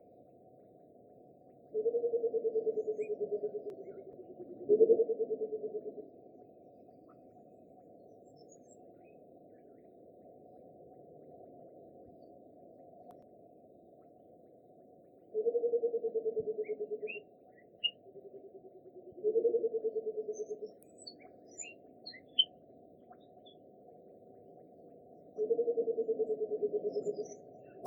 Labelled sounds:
Burchell's Coucal (Centropus burchellii)
- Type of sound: call
- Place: uMhlathuze Municipality (near Richards Bay), (South) Uthungulu DC, KwaZulu-Natal, South Africa
- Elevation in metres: 30
- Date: 2018-11-09 10:30